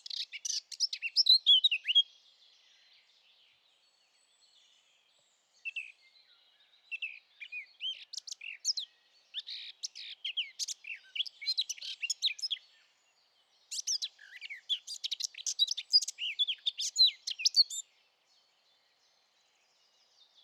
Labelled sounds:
Eurasian Blackcap (Sylvia atricapilla)
- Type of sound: song